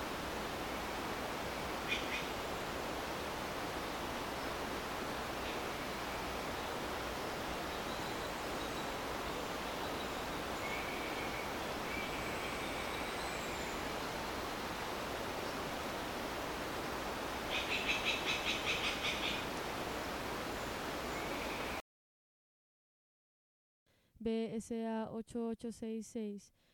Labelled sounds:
Southern Mountain Cacique (Cacicus chrysonotus)